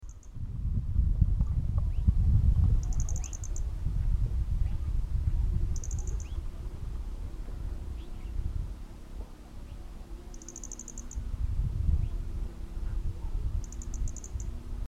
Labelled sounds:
Blue-capped Redstart (Phoenicurus coeruleocephala)
- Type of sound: call
- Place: Mukteshwar, India
- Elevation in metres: 2200
- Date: 2011-12-23 17:20